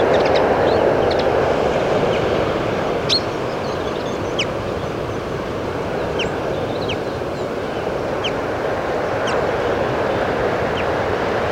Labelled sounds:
Eurasian Siskin (Spinus spinus)
- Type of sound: flight call